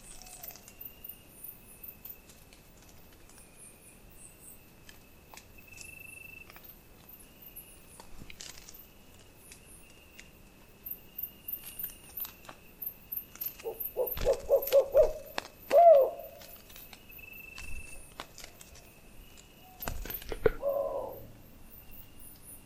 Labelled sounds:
Rufous-banded Owl (Strix albitarsis)